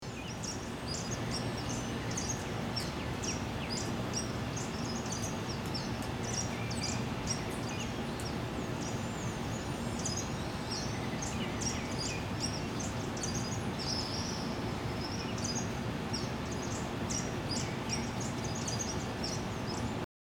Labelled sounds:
Buffy Hummingbird (Leucippus fallax)
- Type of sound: song
- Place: Lecheria - Edo. Anzoategui, Venezuela
- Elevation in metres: 10
- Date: 2013-01-13 06:30
- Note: bird singing in garden area close to the ocean